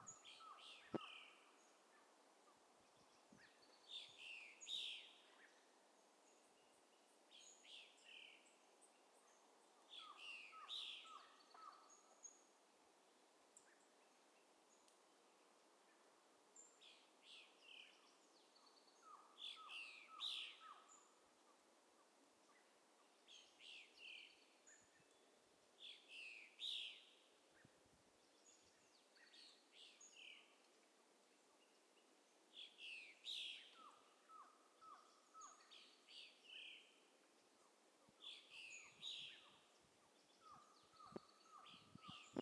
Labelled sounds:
Hooded Grosbeak (Hesperiphona abeillei)